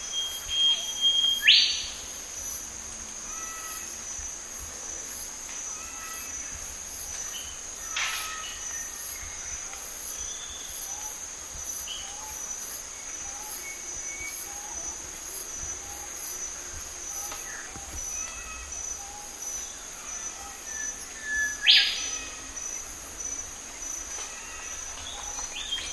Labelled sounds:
Drab Whistler (Pachycephala griseonota)
- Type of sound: song